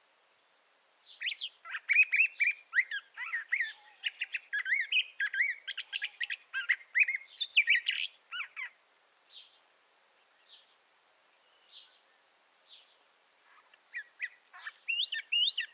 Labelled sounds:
Curve-billed Thrasher (Toxostoma curvirostre)
- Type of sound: song